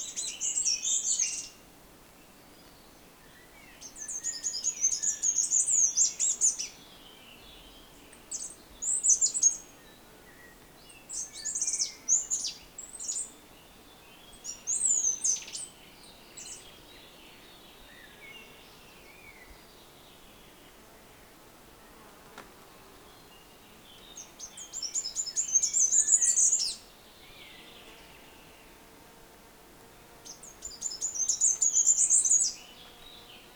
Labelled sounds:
Goldcrest (Regulus regulus)
- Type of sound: song